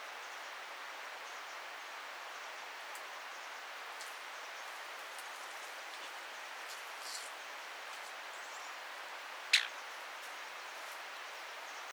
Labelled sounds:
Rufous-crowned Tody-Flycatcher (Poecilotriccus ruficeps)